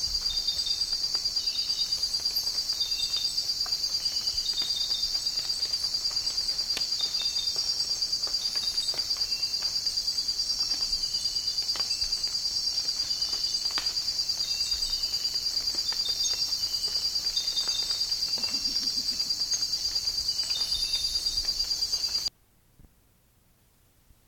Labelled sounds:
Spectacled Owl (Pulsatrix perspicillata)